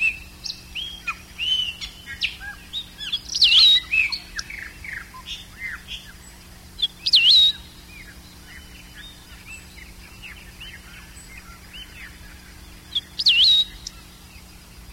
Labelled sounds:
Wedge-tailed Grass Finch (Emberizoides herbicola)
- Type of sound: song